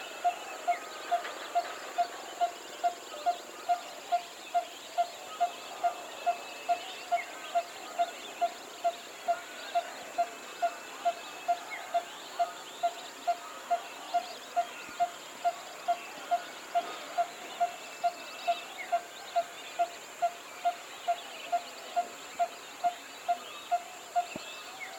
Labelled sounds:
Coppersmith Barbet (Psilopogon haemacephalus)
- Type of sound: song
- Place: Tambon Pa Sak, Amphoe Chiang Saen, Chang Wat Chiang Rai, Thailand
- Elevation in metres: 360
- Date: 2020-02-27 07:30